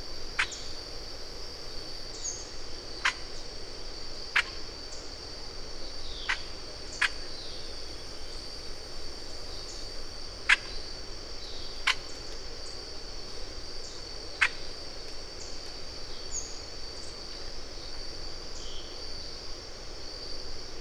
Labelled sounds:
Crested Oropendola (Psarocolius decumanus)
- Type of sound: song